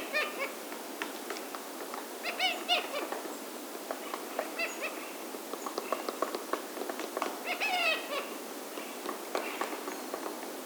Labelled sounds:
Magellanic Woodpecker (Campephilus magellanicus)